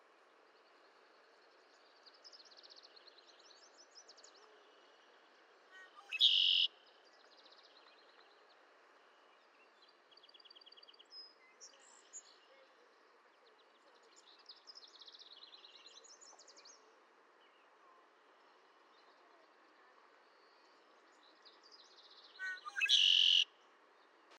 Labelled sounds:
Red-winged Blackbird (Agelaius phoeniceus)